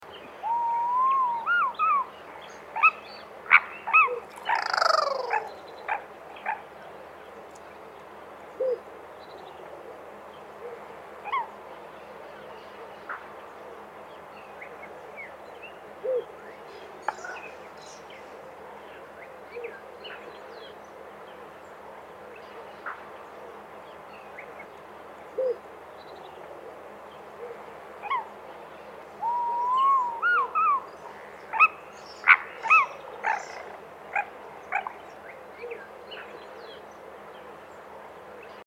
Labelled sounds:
Bruce's Green Pigeon (Treron waalia)
- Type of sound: song
- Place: Simbo Beach Resort, Lake Langano, Oromia, Ethiopia
- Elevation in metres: 1600
- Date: 2015-12-24